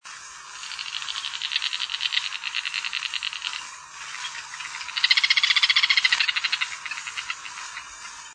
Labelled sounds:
White-bellied Spinetail (Mazaria propinqua)
- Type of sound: call
- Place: Iranduba, Amazonas (Ilha da Marchantaria), Brazil
- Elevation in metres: 10
- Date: 2002-09-03 15:30